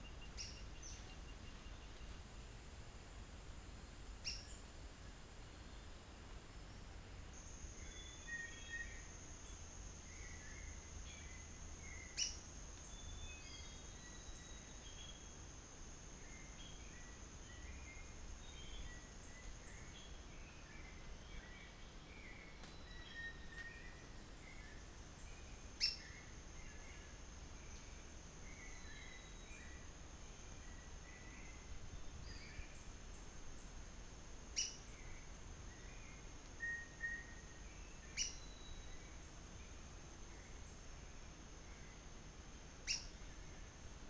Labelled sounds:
White-throated Spadebill (Platyrinchus mystaceus)
- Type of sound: song
- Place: Fortuna Forest Reserve, Chiriquí, Panama
- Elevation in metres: 1000
- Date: 2017-05-01 08:02